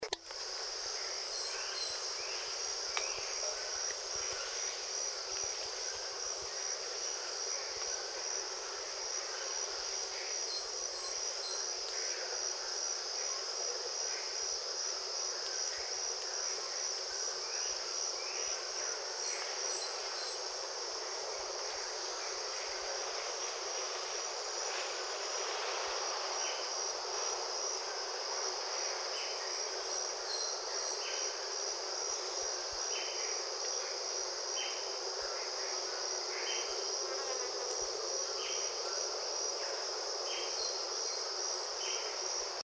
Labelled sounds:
Pectoral Sparrow (Arremon taciturnus)
- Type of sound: song
- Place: BR-425 south of Abunã, RO, Brazil
- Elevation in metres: 110
- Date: 2006-08-05 07:55